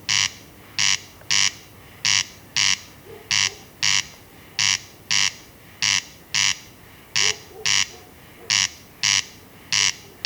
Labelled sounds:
Corn Crake (Crex crex)
- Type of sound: song